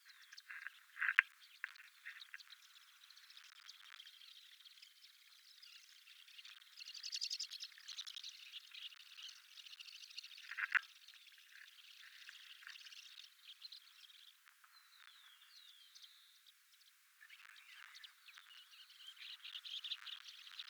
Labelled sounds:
Raimondi's Yellow Finch (Sicalis raimondii)
- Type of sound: song